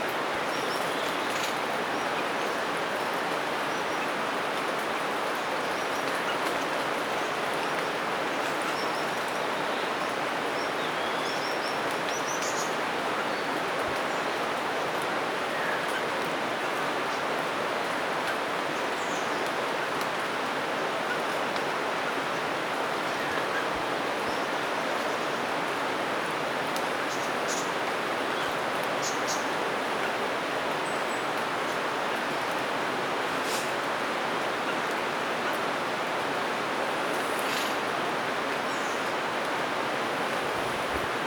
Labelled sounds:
Rusty Laughingthrush (Pterorhinus poecilorhynchus)